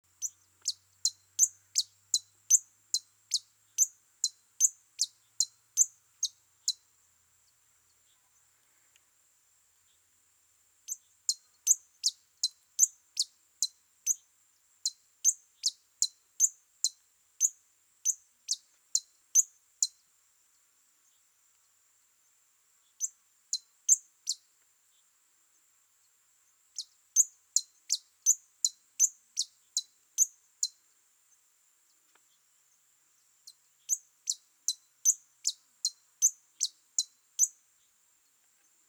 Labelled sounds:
White-vented Violetear (Colibri serrirostris)
- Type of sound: song
- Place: Mucugê, Chapada Diamantina, Bahia, Brazil
- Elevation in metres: 1000
- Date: 2002-07-19 15:32